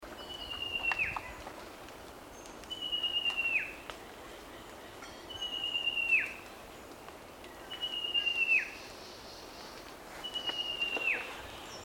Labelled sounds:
Mountain Mouse-warbler (Origma robusta)
- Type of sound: song
- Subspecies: robusta
- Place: "Ambua Lodge" area, Southern Highlands Province, Papua New Guinea
- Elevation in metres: 2740
- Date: 1996-08-11
- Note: Reference: NG4: 2:15-2:37